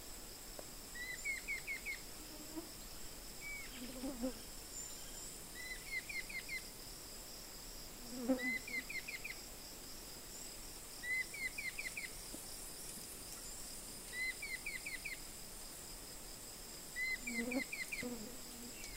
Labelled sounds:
Imeri Warbling Antbird (Hypocnemis flavescens)